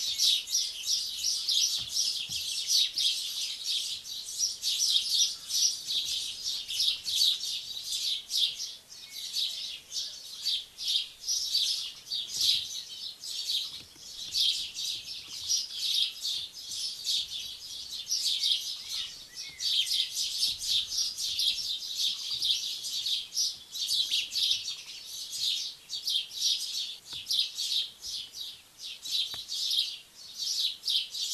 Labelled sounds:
House Sparrow (Passer domesticus)